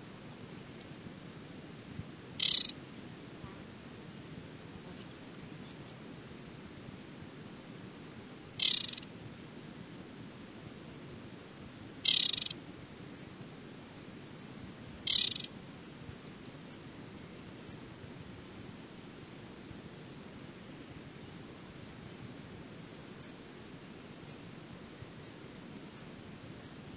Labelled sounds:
Aquatic Warbler (Acrocephalus paludicola)
- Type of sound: song